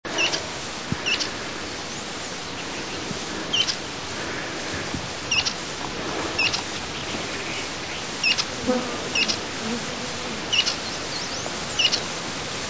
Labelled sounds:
Grey-backed Tachuri (Polystictus superciliaris)
- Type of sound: call
- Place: Serra do Cipo, Minas Gerais, Brazil
- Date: 1997-09-15
- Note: The 'tee kpujj' call